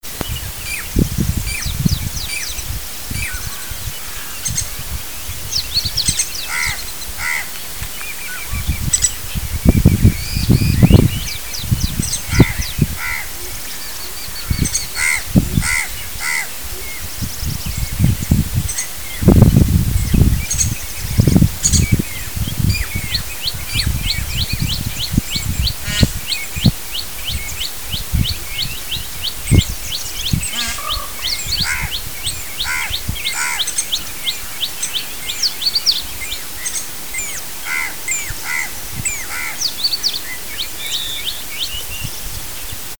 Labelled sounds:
Jacobin Cuckoo (Clamator jacobinus)
- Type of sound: song
- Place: Bandoli, South Goa, Goa, India
- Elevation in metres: 100
- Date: 2016-06-05 07:30